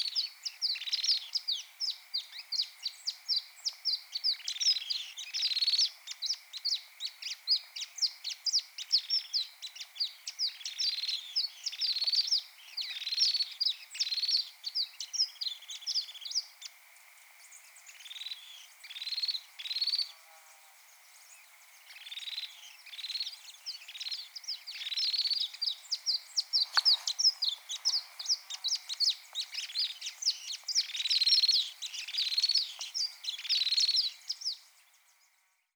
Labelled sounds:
White-chinned Thistletail (Asthenes fuliginosa)
- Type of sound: song